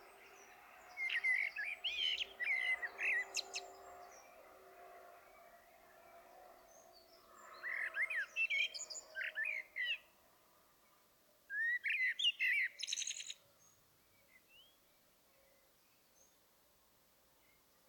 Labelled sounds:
Common Blackbird (Turdus merula)
- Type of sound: song